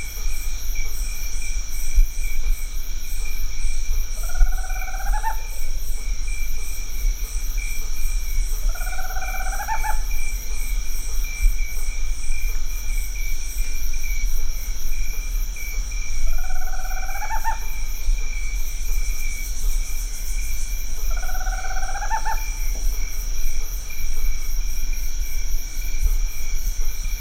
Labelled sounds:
Tropical Screech Owl (Megascops choliba)
- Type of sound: song